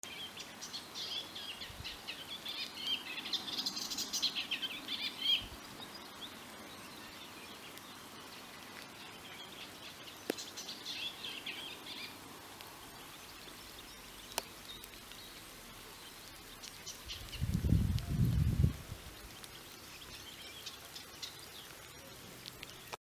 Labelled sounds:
Eastern Olivaceous Warbler (Iduna pallida)
- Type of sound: song
- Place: Baths of Aphrodite, Cyprus
- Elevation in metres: 40
- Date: 2018-04-08 09:00